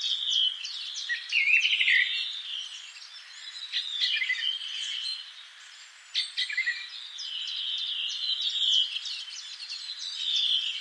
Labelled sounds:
Song Thrush (Turdus philomelos)
- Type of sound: song